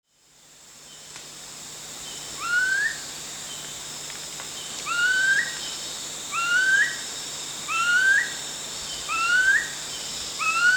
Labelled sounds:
Rufous-collared Kingfisher (Actenoides concretus)
- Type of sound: song
- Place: Danum Valley, Sabah, Borneo, Malaysia
- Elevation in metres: 240